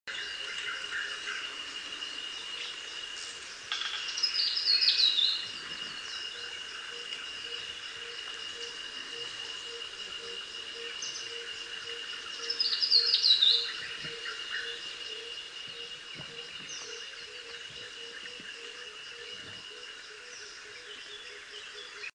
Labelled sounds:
Green Crombec (Sylvietta virens)
- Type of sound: song
- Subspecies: flaviventris
- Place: feeder road to Sushen Forest, Ghana
- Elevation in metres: 135
- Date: 2016-01-17 09:48